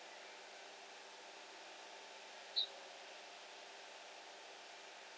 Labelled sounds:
Common Reed Bunting (Emberiza schoeniclus)
- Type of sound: flight call, nocturnal flight call
- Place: Aljarafe (near Sanlúcar la Mayor), Sevilla, Andalucía, Spain
- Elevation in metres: 140
- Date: 2024-04-02 05:40
- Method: in the hand